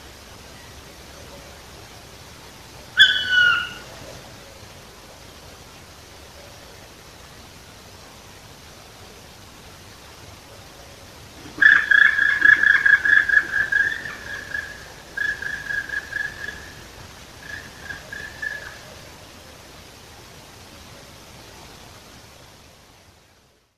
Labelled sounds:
Black Woodpecker (Dryocopus martius)